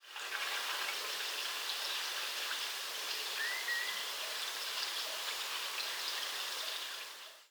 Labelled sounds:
Eurasian Curlew (Numenius arquata)
- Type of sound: nocturnal flight call
- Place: Hampden Park, East Sussex, United Kingdom
- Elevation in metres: 20
- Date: 2022-03-04 01:00